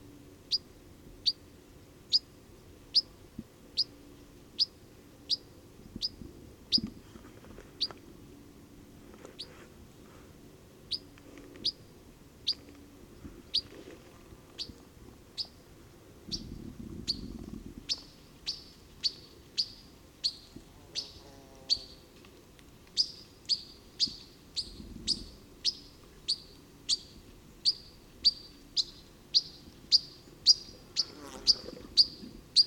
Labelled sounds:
European Pied Flycatcher (Ficedula hypoleuca)
- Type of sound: call
- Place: Arrondissement de Mont-de-Marsan (near Arx), Landes, Nouvelle-Aquitaine, France
- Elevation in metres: 140
- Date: 2022-08-25 10:00